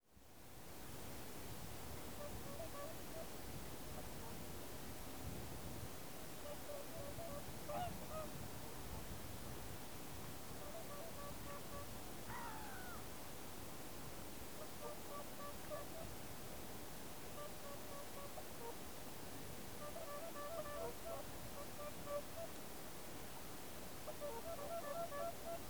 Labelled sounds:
Whooper Swan (Cygnus cygnus)
- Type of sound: call
- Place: Gemeinde Fußach (near Fußach), Bregenz District, Vorarlberg, Austria
- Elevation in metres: 400
- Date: 2022-01-08 14:00
- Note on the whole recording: 2 + 3 ad. Whooper Swans swim towards each other